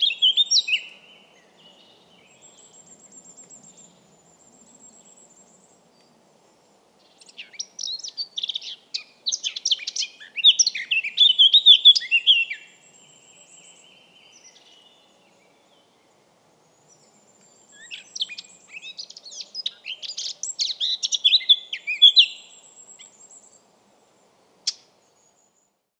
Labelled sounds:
Eurasian Blackcap (Sylvia atricapilla)
- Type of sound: song